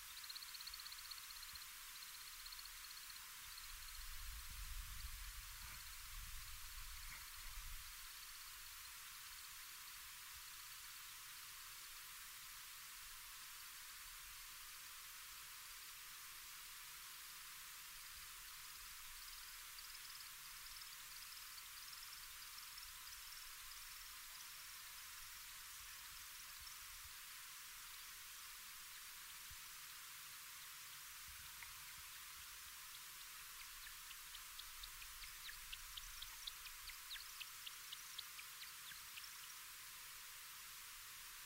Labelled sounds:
American Woodcock (Scolopax minor)